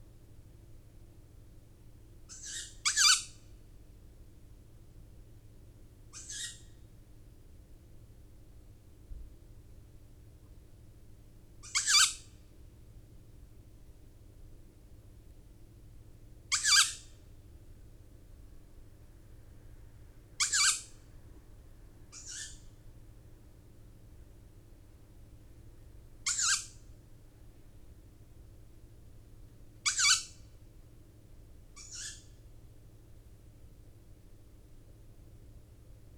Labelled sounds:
Tawny Owl (Strix aluco)
- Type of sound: call